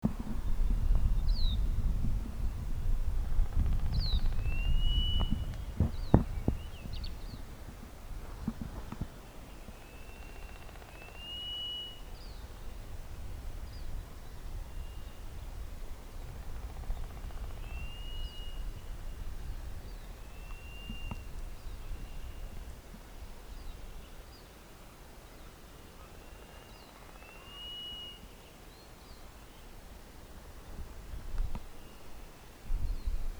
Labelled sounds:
Eastern Clapper Lark (Mirafra fasciolata)
- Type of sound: call
- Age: adult
- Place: Kalkbult stream, Jagersfontein rd, Bloemfontein s, Free State, South Africa
- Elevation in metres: 1300
- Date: 2021-10-02 08:30